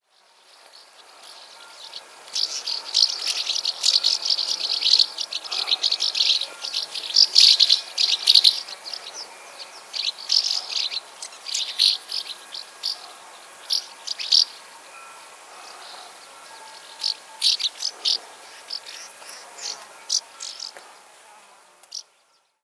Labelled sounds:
Common House Martin (Delichon urbicum)
- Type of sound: call, calls of a flock
- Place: Malga San Giorgio, Lessinia, Verona, Veneto, Italy
- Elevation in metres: 1500
- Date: 2011-08-20 11:00